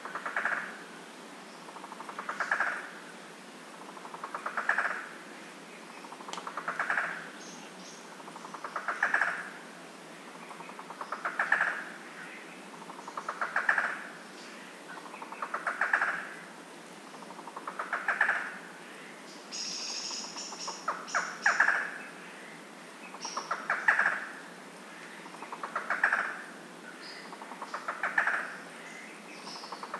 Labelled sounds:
Barred Forest Falcon (Micrastur ruficollis)